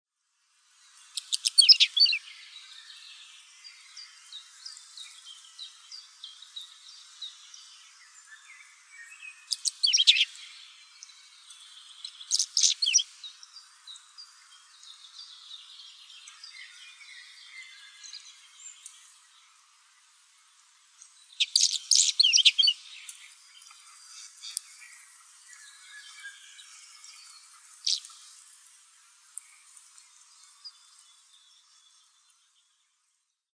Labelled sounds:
Whinchat (Saxicola rubetra)
- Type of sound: song
- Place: Lümanda vald, Saaremaa, Estonia
- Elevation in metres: 0
- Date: 2017-06-08 13:49